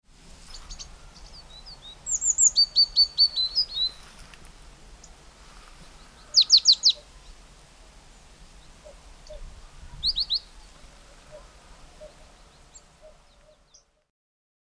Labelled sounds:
Great Tit (Parus major)
- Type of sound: call
- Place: Gmina Dzierzgowo, mławski, mazowieckie, Poland
- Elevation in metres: 140
- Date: 2018-11-06 10:30